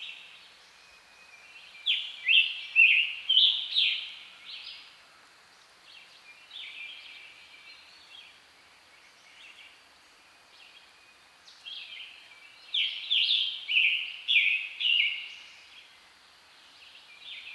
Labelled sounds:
Scarlet Tanager (Piranga olivacea)
- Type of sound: song